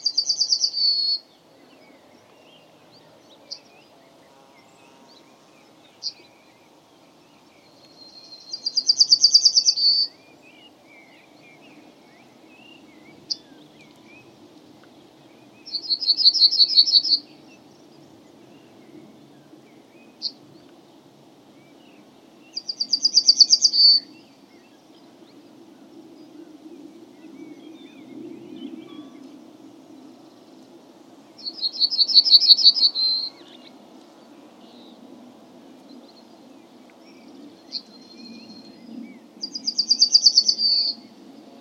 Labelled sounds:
Yellowhammer (Emberiza citrinella)